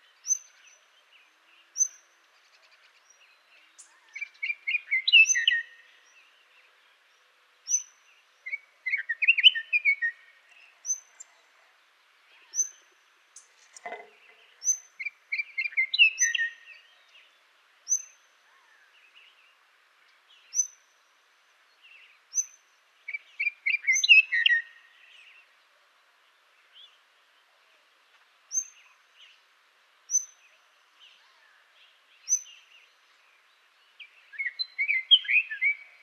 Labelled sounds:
Scott's Oriole (Icterus parisorum)
- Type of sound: song